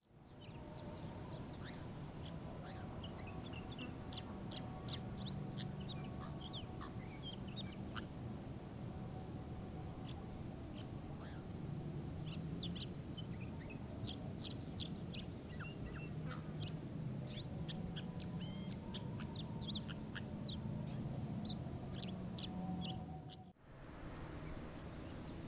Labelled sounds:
Hooded Wheatear (Oenanthe monacha)
- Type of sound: song
- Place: Jebel Hafeet, Al Ain, Eastern Region, Abu Dhabi, United Arab Emirates
- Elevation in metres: 1000
- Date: 2016-02-13 12:00
- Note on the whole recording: Male singing quite close but very quietly by main road below last carpark. A very elusive species in the UAE but several pairs frequent this mountain